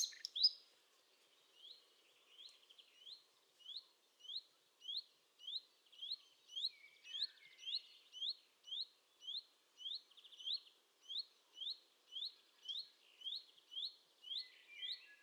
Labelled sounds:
Common Redstart (Phoenicurus phoenicurus)